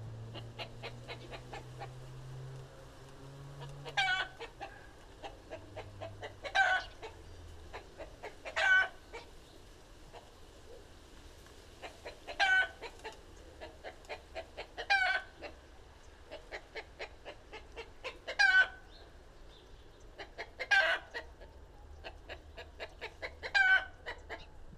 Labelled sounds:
Red Junglefowl (Gallus gallus)
- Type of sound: song